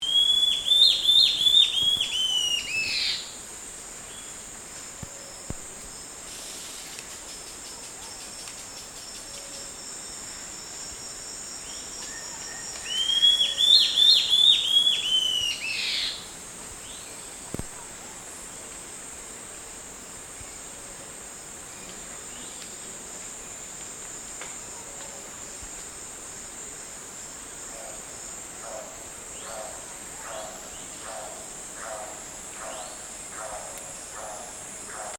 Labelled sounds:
Hairy-crested Antbird (Rhegmatorhina melanosticta)
- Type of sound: song
- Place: Shiripuno Amazon Lodge, Huaorani reserve, border of Orellana and Pastaza, Ecuador
- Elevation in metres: 210
- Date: 0000-10-25